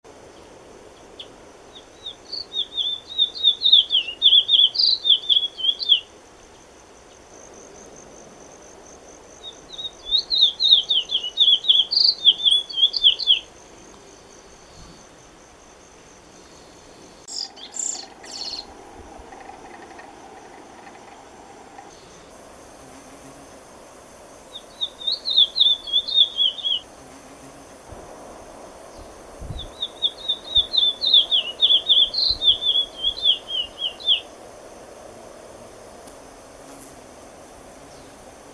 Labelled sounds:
Chestnut-bellied Seed Finch (Sporophila angolensis)
- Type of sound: song
- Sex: male
- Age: juvenile
- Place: Avenida Tupiniquins, 88-130 (near São Vicente), São Vicente, São Paulo, Brazil
- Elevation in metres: 10
- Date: 2023-06-18 09:00